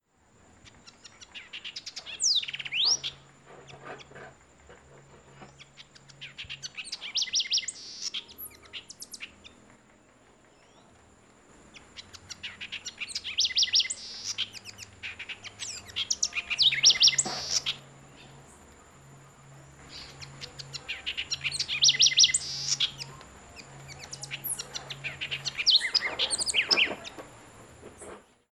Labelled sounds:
House Wren (Troglodytes aedon)
- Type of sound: song
- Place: Esquipulas, Quepos. Puntarenas, Costa Rica
- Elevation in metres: 260
- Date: 2019-06-30 12:30